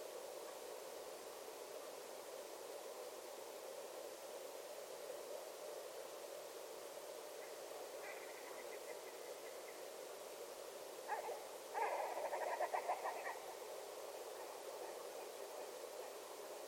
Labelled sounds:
Willow Ptarmigan (Lagopus lagopus)